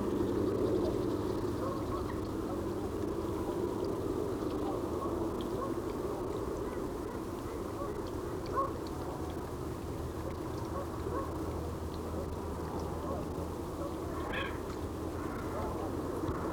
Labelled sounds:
Whooper Swan (Cygnus cygnus)
- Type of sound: call